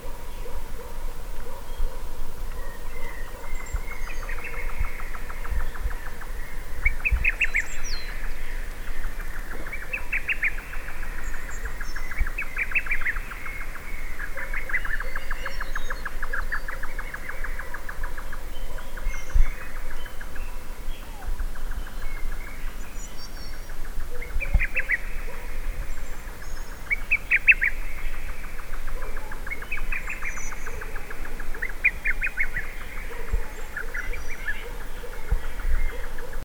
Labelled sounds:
Lesser Cuckoo (Cuculus poliocephalus)